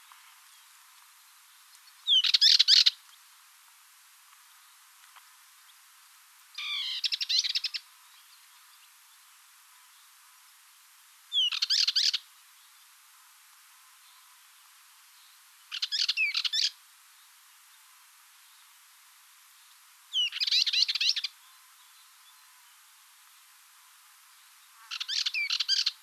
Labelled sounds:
Dartford Warbler (Curruca undata)
- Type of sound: song
- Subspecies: undata
- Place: Arbus, Provincia del Medio Campidano, Sardegna, Italy
- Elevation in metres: 170
- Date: 2017-05-12 09:15
- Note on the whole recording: Mediterranean scrubland/maquis vegetation